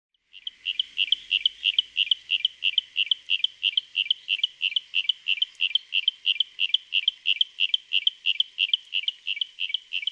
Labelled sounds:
Lowland Masked Apalis (Apalis binotata)
- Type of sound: song
- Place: Royal Mile Budongo forest, Uganda
- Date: 2022-06-19 17:00
- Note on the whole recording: Heavily filtered due to traffic